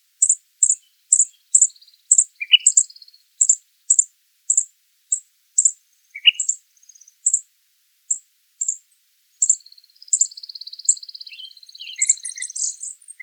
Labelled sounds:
Ash-throated Flycatcher (Myiarchus cinerascens)